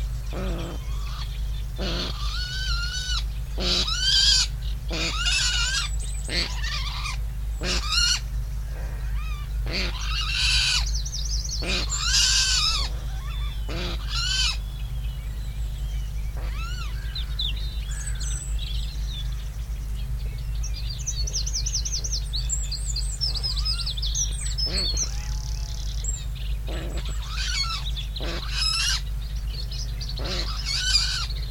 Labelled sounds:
Water Rail (Rallus aquaticus)
- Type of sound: call